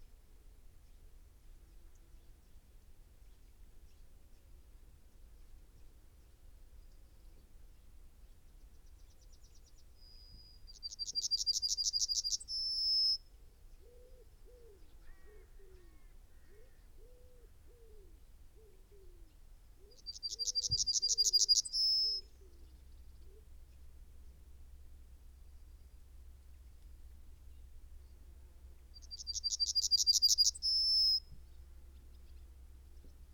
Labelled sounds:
Yellowhammer (Emberiza citrinella)
- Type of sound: song